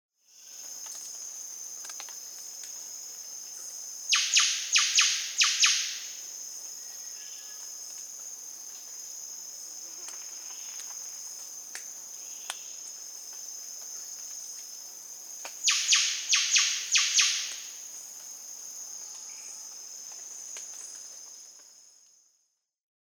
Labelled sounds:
Chestnut-backed Jewel-babbler (Ptilorrhoa castanonota)
- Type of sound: call
- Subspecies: saturata
- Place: Gobe ridge, Kikori basin, Southern Highlands Province, Papua New Guinea
- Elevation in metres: 1030
- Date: 2018-02-10 10:25